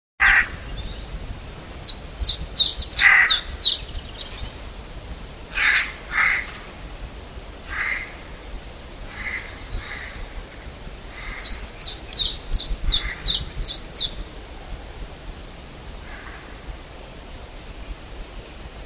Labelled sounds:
Eurasian Jay (Garrulus glandarius)
- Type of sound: call
- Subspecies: graecus
- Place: Borovata gora, Strelcha, Pazardzhik Province, Bulgaria
- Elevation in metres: 480
- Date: 2015-03-26 14:44